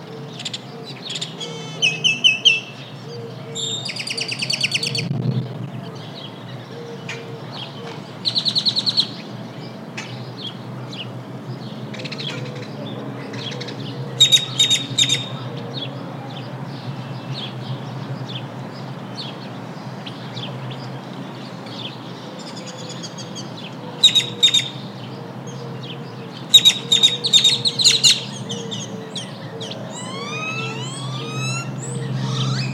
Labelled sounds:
Great-tailed Grackle (Quiscalus mexicanus)
- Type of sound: song